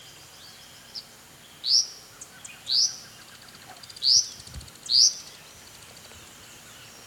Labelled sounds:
Yellow-olive Flatbill (Tolmomyias sulphurescens)
- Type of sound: song
- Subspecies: sulphurescens
- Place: Carmo road, Rio de Janeiro, Brazil
- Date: 2004-07-28 06:00
- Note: ID certainty 100%. (Archiv. tape 325 side A track 29 seq. B)